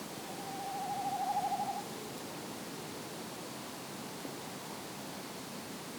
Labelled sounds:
Tawny Owl (Strix aluco)
- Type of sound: call
- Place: Great Britain (near Royston), South Yorkshire, England, United Kingdom
- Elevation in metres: 60
- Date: 2020-06-08 22:00